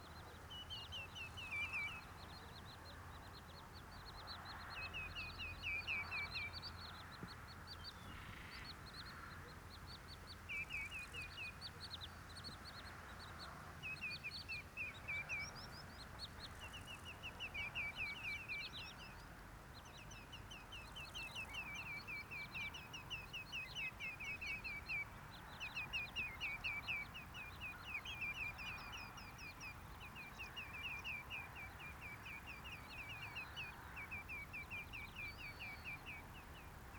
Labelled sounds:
Common Greenshank (Tringa nebularia)
- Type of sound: call, flight call
- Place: Gmina Rydzyna (near Dąbcze), leszczyński, Wielkopolskie, Poland
- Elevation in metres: 90
- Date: 2020-08-14 19:15